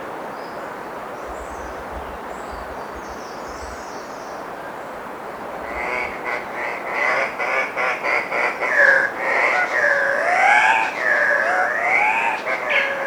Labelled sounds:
Andean Cock-of-the-rock (Rupicola peruvianus)
- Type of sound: lekking